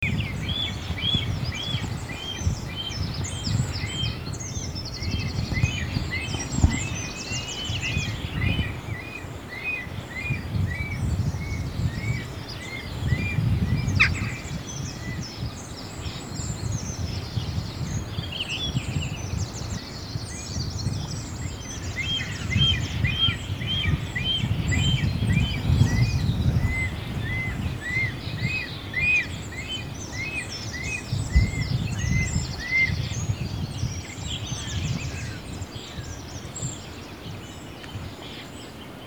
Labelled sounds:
Black Stork (Ciconia nigra)
- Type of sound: call
- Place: Monfragüe (near Serradilla), Cáceres, Extremadura, Spain
- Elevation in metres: 380
- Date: 1994-05-05